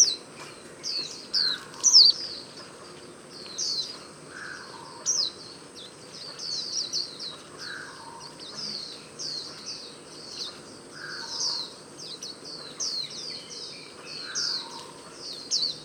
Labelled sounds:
Swinhoe's White-eye (Zosterops simplex)
- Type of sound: call